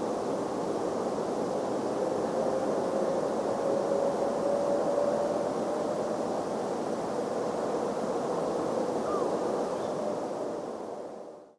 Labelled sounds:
Eurasian Bittern (Botaurus stellaris)
- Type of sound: nocturnal flight call